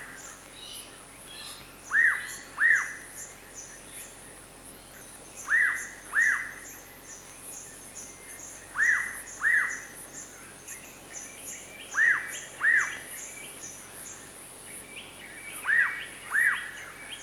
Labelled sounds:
Hooded Pitta (Pitta sordida)
- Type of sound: song